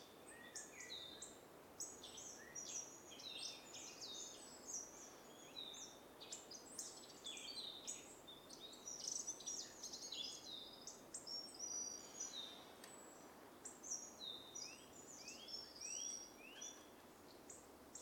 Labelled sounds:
Hawfinch (Coccothraustes coccothraustes)
- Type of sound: call